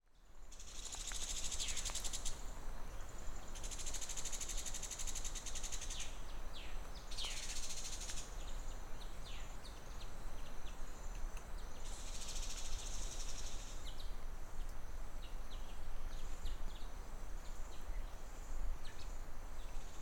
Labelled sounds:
Grey-headed Parrotbill (Psittiparus gularis)
- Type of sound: alarm call, call
- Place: Doi Ang Khang, North Western Thailand, Thailand
- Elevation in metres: 1400
- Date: 2023-11-08 10:00